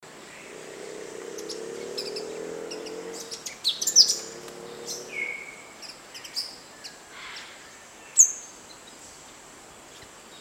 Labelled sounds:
Principe Speirops (Zosterops leucophaeus)
- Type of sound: call, song
- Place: Santo António, Pagué, Príncipe, Sao Tome
- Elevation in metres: 170
- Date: 2016-07-20 17:02